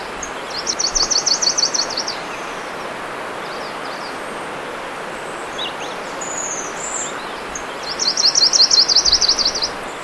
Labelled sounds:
Buff-barred Warbler (Phylloscopus pulcher)
- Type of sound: call, song
- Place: Mengbi Shan, Maerkang-Balangshan highway, Sichuan, China
- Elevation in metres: 4100
- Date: 2015-06-03 09:30